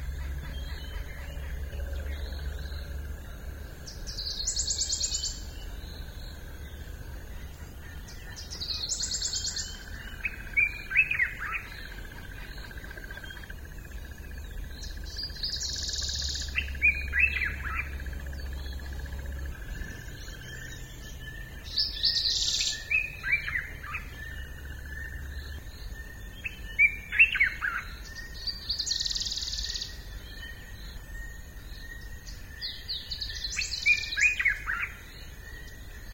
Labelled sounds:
White-bellied Sunbird (Cinnyris talatala)
- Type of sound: song